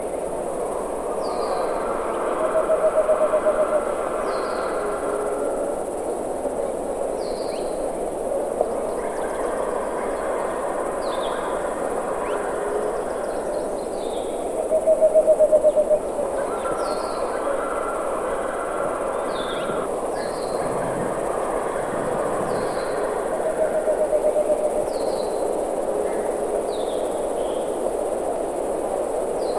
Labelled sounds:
Whiskered Screech Owl (Megascops trichopsis)
- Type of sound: song
- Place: Canyon del Sumidero, Chiapas, Mexico
- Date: 2003-04-15 11:30
- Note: ID certainty 90%. (Archiv. tape 167 side B track 34 seq. A)